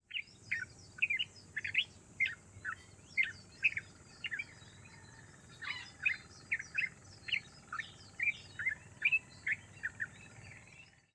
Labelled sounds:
Yellow-vented Bulbul (Pycnonotus goiavier)
- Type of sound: song
- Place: Panan private resort, Philippines
- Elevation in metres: 10
- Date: 2023-03-30 05:39